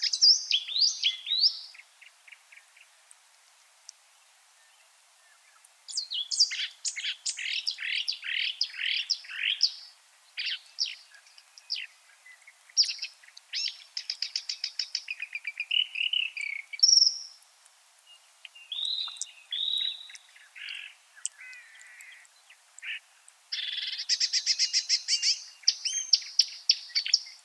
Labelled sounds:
Marsh Warbler (Acrocephalus palustris)
- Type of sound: song